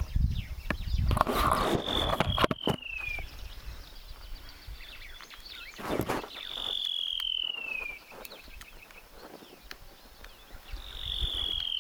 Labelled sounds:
African Rock Pipit (Anthus crenatus)
- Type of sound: song